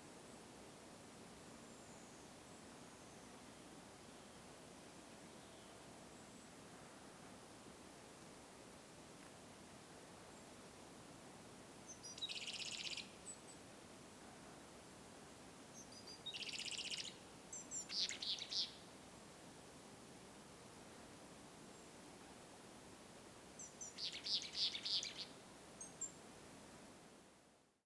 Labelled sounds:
Willow Tit (Poecile montanus)